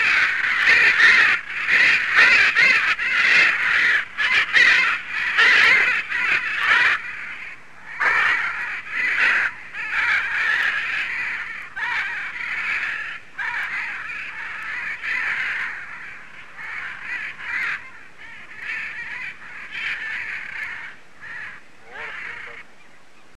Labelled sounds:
Hyacinth Macaw (Anodorhynchus hyacinthinus)